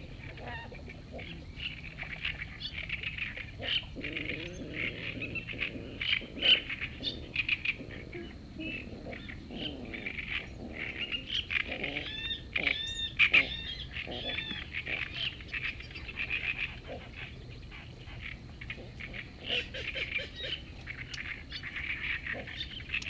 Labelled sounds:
Great Reed Warbler (Acrocephalus arundinaceus)
- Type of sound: song